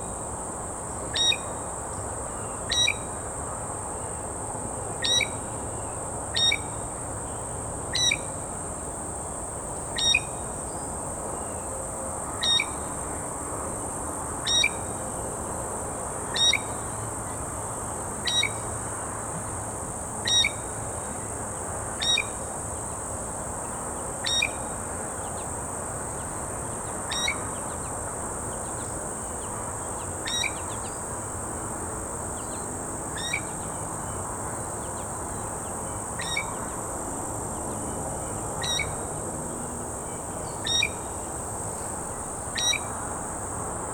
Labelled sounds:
Loggerhead Shrike (Lanius ludovicianus)
- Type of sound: song